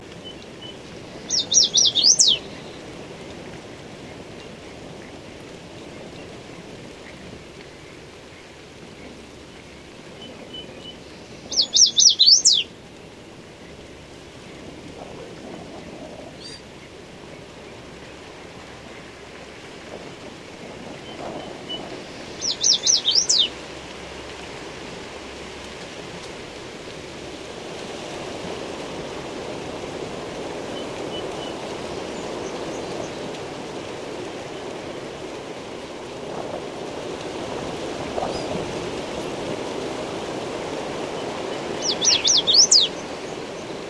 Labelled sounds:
American Yellow Warbler (Setophaga aestiva)
- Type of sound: song
- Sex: male
- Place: Piute Ponds, Los Angeles County, California, United States
- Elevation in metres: 700
- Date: 2015-07-05 11:34
- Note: Yellow warbler recorded in a cottonwood at the edge of Big Piute Pond. Habitat: wetlands in the western Mojave Desert. Scattered cottonwoods, willows, and tamarisk. Surrounding landscape has low desert scrub and Joshua trees. Equipment: Olympus LS-10, Sennheiser ME62 microphone, and a Telinga 22 inch dish. Modifications to the file: cropped